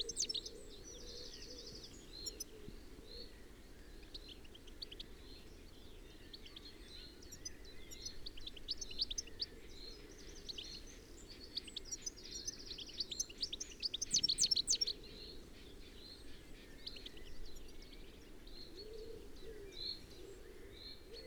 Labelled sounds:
European Goldfinch (Carduelis carduelis)